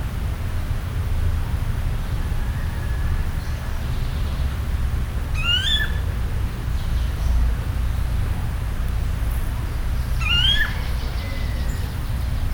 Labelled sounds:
Clay-colored Thrush (Turdus grayi)
- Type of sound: call